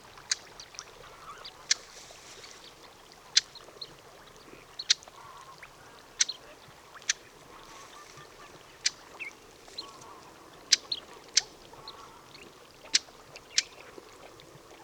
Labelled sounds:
Paddyfield Warbler (Acrocephalus agricola)
- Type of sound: call
- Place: Durgun, Khovd, Mongolia
- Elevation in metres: 1200
- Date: 2022-09-03 09:00